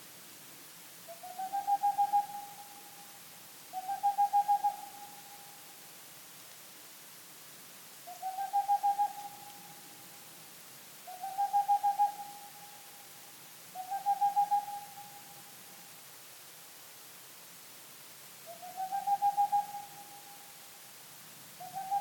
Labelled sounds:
Boreal Owl (Aegolius funereus)
- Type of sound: song